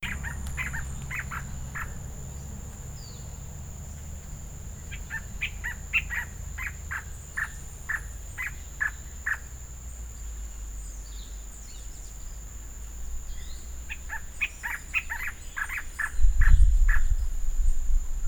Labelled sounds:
Jet Antbird (Cercomacra nigricans)
- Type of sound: song
- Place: Rio Carti, Guna Yala, Panama
- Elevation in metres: 10
- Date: 2017-09-19 08:00